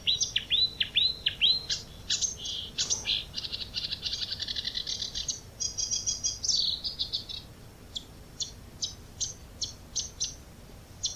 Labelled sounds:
Marsh Warbler (Acrocephalus palustris)
- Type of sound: song